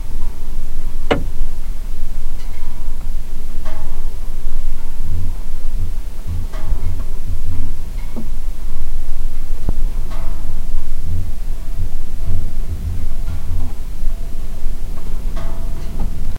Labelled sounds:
Dusky Grouse (Dendragapus obscurus)
- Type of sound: boom song